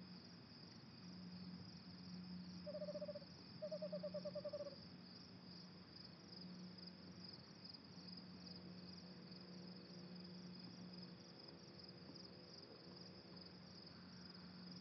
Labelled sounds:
Western Screech Owl (Megascops kennicottii)
- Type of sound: song